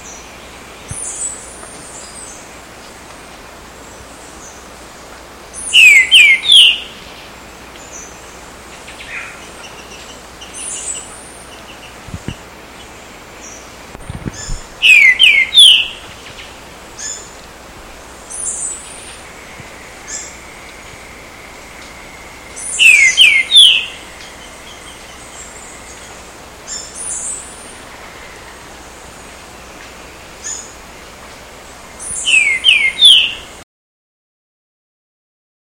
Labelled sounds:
Green-winged Saltator (Saltator similis)
- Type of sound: song